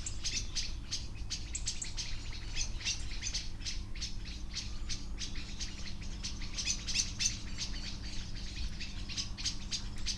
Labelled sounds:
Common Blackbird (Turdus merula)